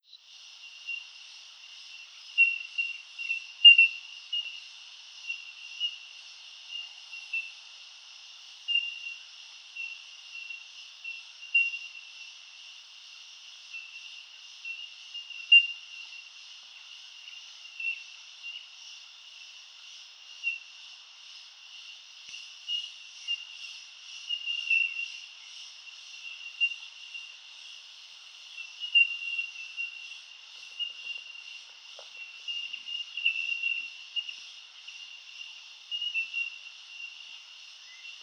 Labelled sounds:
Bell Miner (Manorina melanophrys)
- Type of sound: song
- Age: adult
- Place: Mallacoota, East Gippsland Shire, Victoria, Australia
- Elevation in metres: 90
- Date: 2017-11-27 16:30
- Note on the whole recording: Swampy area of Eastern Australia, lot of insect loud sound, file improved using Audacity